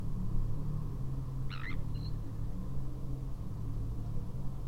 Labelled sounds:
Sandwich Tern (Thalasseus sandvicensis)
- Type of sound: nocturnal flight call
- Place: Rosslare Harbour, Wexford, County Wexford, Ireland
- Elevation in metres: 20
- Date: 2022-09-17 04:00